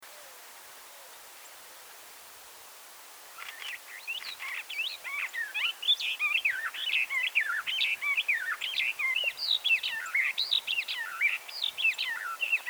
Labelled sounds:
Bendire's Thrasher (Toxostoma bendirei)
- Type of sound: song
- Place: Mojave National Preserve--Cedar Canyon, San Bernardino County, California, United States
- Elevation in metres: 1600
- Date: 2015-05-12 05:38